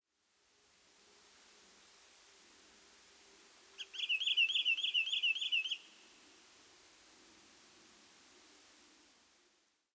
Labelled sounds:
Wood Sandpiper (Tringa glareola)
- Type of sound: song
- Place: Puhatu, Alutaguse Rural Municipality, Ida-Viru County, Estonia
- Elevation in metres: 40
- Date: 2023-04-30 23:00